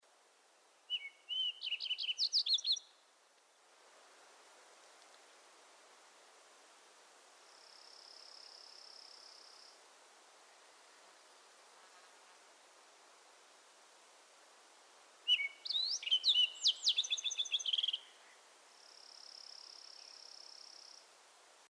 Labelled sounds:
Thick-billed Fox Sparrow (Passerella megarhyncha)
- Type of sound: song
- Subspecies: stephensi
- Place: Sugarloaf, San Bernardino Mountains, California, United States
- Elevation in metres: 2700
- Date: 2000-06-14